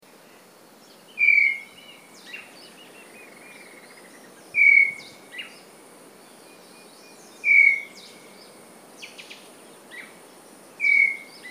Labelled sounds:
Brown Tinamou (Crypturellus obsoletus)
- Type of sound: song
- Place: Fechos Ecological Station, Nova Lima, Nova Lima, Minas Gerais, Brazil
- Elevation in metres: 1200
- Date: 2011-12-21 07:08